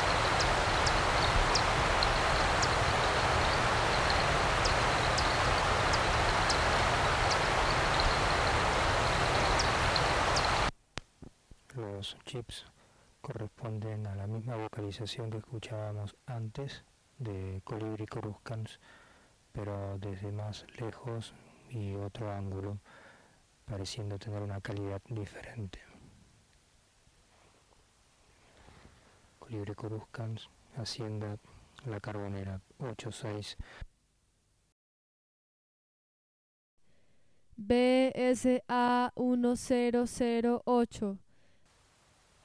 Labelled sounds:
Sparkling Violetear (Colibri coruscans)
- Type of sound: call